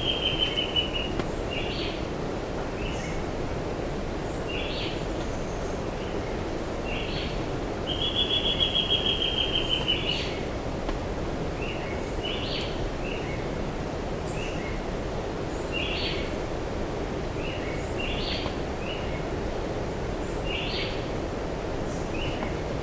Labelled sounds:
Western Fire-eye (Pyriglena maura)